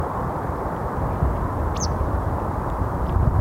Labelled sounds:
Eastern Yellow Wagtail (Motacilla tschutschensis)
- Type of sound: flight call
- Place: Prestwick Carr, Northumberland, England, United Kingdom
- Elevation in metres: 75
- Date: 2019-12-16 09:00